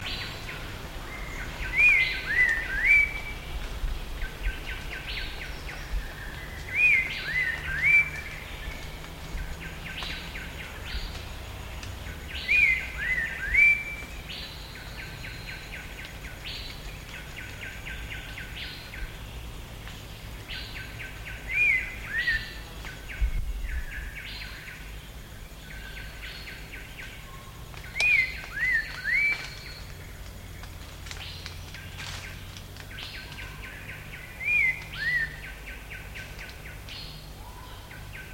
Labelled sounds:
Abbott's Babbler (Malacocincla abbotti)
- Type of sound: song
- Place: Khao Yai, trail 6 area, Thailand
- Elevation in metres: 6
- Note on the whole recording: Previously published on AVoCet as AV5257. Certainty: 100%. ID determined by: not specifically indicated; recordist normally sees birds recorded and indicates if any question. GPS: estimate from Google Earth. Habitat: in quite a deep ravine with a stream and heavy vegetation, particularly rattan palms. Recorded April 1997